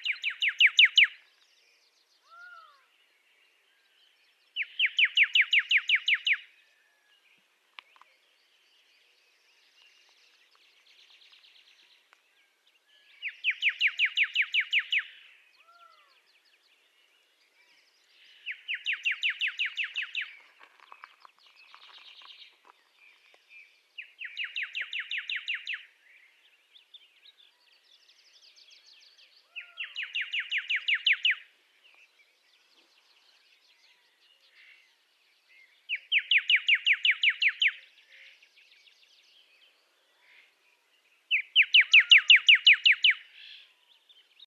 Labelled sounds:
Pyrrhuloxia (Cardinalis sinuatus)
- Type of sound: song